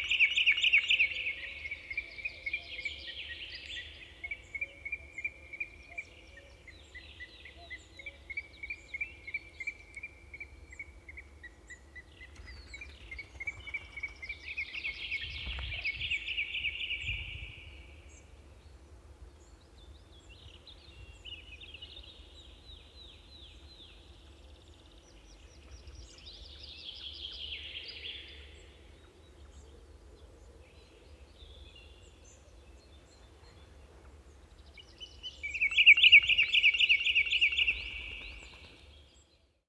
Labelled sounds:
Wood Sandpiper (Tringa glareola)
- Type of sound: song